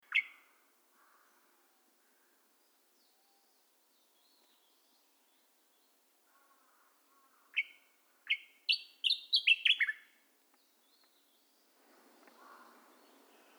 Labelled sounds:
Sakhalin Grasshopper Warbler (Helopsaltes amnicola)
- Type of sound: song
- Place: Lake Furen (site 3) Hokkaido, Japan
- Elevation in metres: 20
- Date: 2013-06-23 05:20
- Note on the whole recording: In the understory of deciduous woodland. Same bird as XC155642, XC155643, XC155644